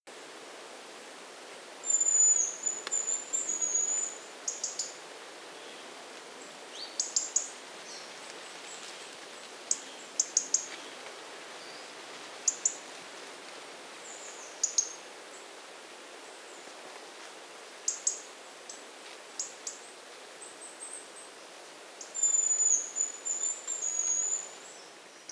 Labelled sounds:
Hazel Grouse (Tetrastes bonasia)
- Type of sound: song
- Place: Parc naturel régional Jura vaudois (near Le Chenit), Jura-Nord vaudois, Vaud, Switzerland
- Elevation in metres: 1300
- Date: 2021-08-17 13:00